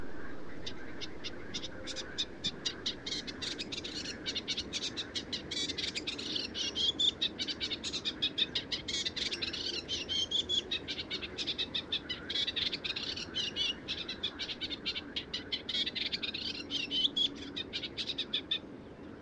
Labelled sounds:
Eastern Olivaceous Warbler (Iduna pallida)
- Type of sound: song
- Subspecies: elaeica
- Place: Жомбой, Jomboy tumani, Samarqand viloyati, Uzbekistan
- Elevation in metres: 700
- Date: 2006-05-01 00:00